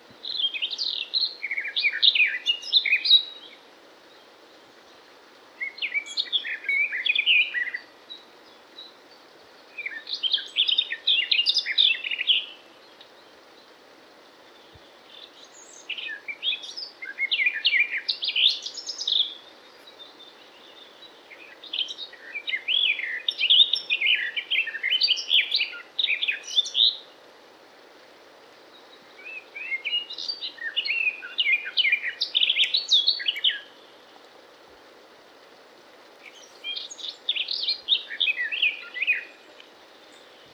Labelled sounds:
Garden Warbler (Sylvia borin)
- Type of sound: song